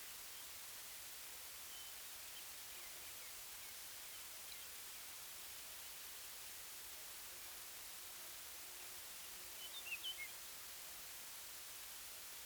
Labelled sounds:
Common Rock Thrush (Monticola saxatilis)
- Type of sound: song